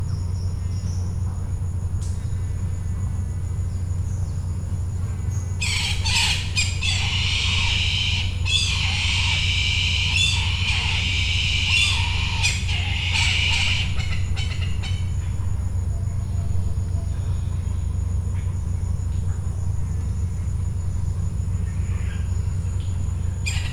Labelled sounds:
Yellow-headed Caracara (Milvago chimachima)
- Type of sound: song
- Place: Anavilhanas Archipelago, Brazil
- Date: 2009-04-02
- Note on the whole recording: track T1874